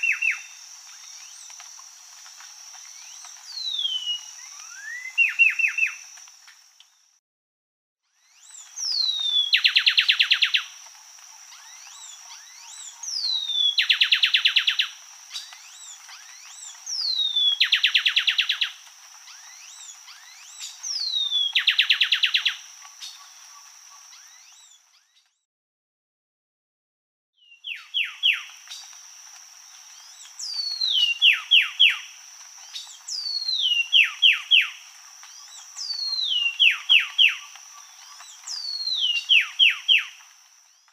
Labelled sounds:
Coraya Wren (Pheugopedius coraya)
- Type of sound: song